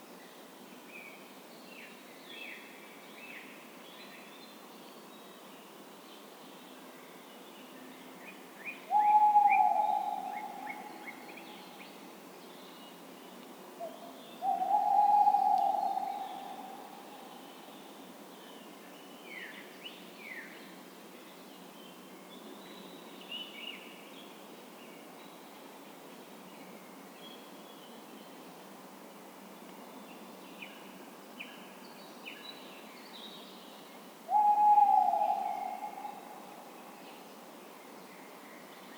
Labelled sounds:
Tawny Owl (Strix aluco)
- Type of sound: song